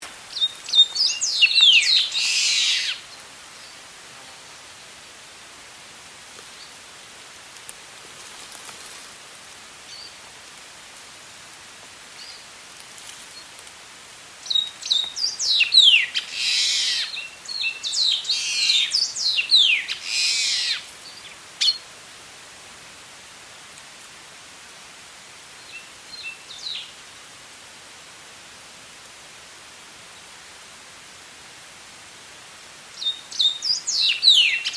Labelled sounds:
Long-tailed Meadowlark (Leistes loyca)
- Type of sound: call, song
- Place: Estacion Biologica Juan Mazar Barnett, Lago Buenos Aires, Santa Cruz, Argentina
- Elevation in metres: 700
- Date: 2019-01-18 17:30
- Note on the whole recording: About 30ft away in grassy meadow on edge of steppe. Multiple individuals singing a kind of round